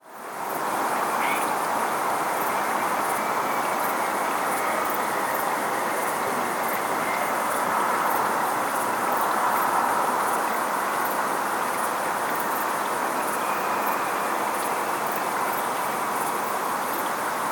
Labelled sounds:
Grey Heron (Ardea cinerea)
- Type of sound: flight call, nocturnal flightcall
- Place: Hägendorf, Olten, Solothurn, Switzerland
- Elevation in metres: 500
- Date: 2016-09-16 21:18